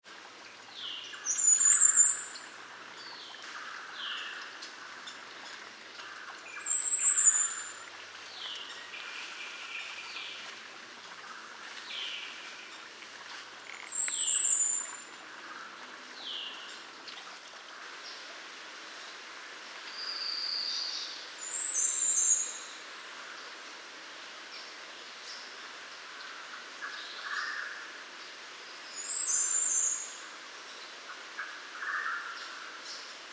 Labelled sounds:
Yellow-breasted Warbler (Phylloscopus montis)
- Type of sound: song
- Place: Mount Kinabalu, Sabah, Borneo, Malaysia
- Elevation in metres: 3600
- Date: 2014-01-04 09:24